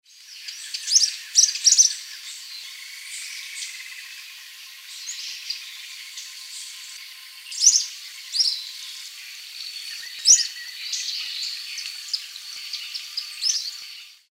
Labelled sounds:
Sao Paulo Tyrannulet (Phylloscartes paulista)
- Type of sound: song
- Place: PN Ybyturuzu, Central, Paraguay
- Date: 2000-08-23